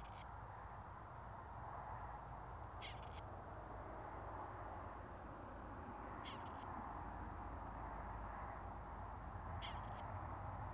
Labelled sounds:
Grey Partridge (Perdix perdix)
- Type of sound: song